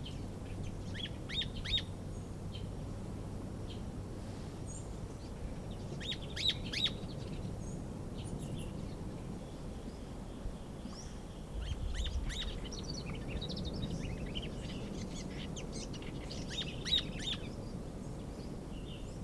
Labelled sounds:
Orange-eyed Thornbird (Phacellodomus erythrophthalmus)
- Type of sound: Song